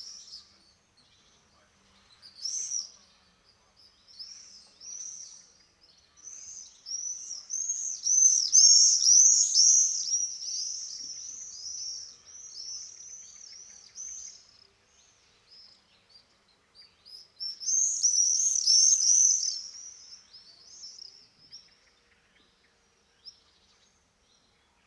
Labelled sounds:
Common Swift (Apus apus)
- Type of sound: flight call